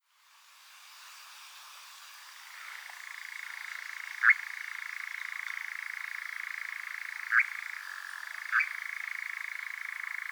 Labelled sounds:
European Nightjar (Caprimulgus europaeus)
- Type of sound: song
- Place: Goirle, Goirle, Noord-Brabant, Netherlands
- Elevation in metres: 20
- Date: 2016-07-08 23:00